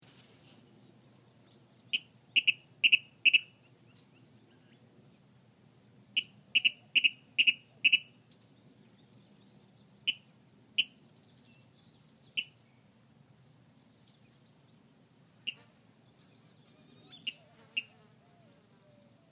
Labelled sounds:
Virginia Rail (Rallus limicola)
- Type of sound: call
- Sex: male
- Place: Topock, Mohave County, Arizona, United States
- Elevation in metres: 140
- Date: 2015-04-30 06:30
- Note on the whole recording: Bird was in great habitat with tall marsh grasses and water levels between about 1 inch and 1 foot deep bordered by tamarisk/mesquite/arrowweed scrub on one side and deeper water marsh on the other. Calling from about 5ft in front of me in a stationary position but never revealed itself. Also calling back and forth with another nearby VIRA at times